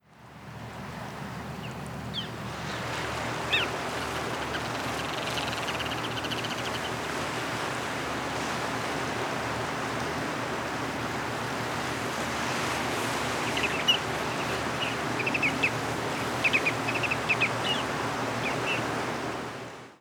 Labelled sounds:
Ruddy Turnstone (Arenaria interpres)
- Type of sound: call
- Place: Azores, Portugal
- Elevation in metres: 0
- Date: 2015-07-07 21:00